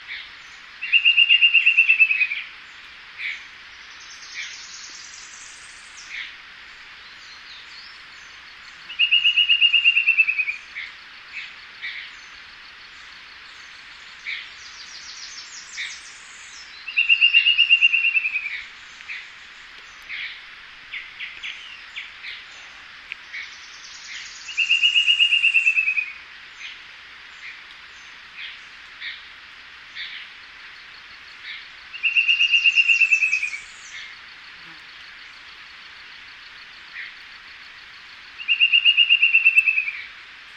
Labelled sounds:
Rufous-backed Antvireo (Dysithamnus xanthopterus)
- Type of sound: song
- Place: Orleans, Santa Catarina, Brazil
- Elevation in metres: 1000
- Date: 2014-03-09 10:00